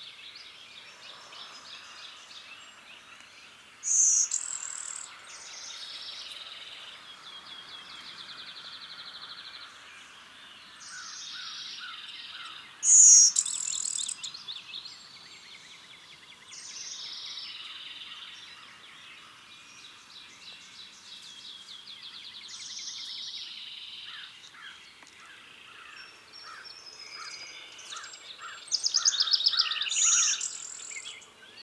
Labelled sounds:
Blue-winged Warbler (Vermivora cyanoptera)
- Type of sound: song